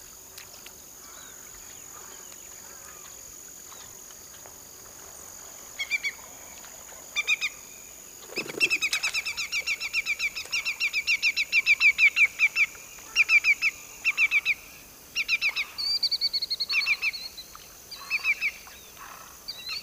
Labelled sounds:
Greater Yellowlegs (Tringa melanoleuca)